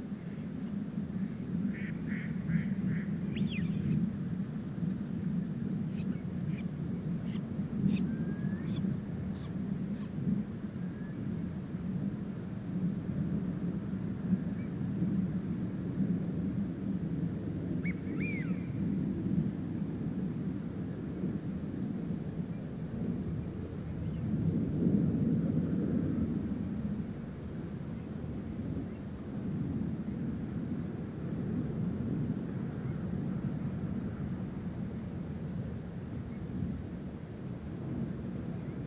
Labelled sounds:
Redwing (Turdus iliacus)
- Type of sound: nocturnal flight call